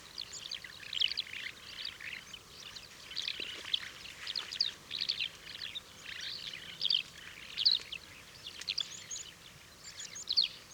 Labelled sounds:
Calandra Lark (Melanocorypha calandra)
- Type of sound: call, flight call
- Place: Arrondissement d'Arles (near Saint-Martin-de-Crau), Bouches-du-Rhone, Provence-Alpes-Côte d'Azur, France
- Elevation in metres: 20
- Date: 2022-11-13 09:00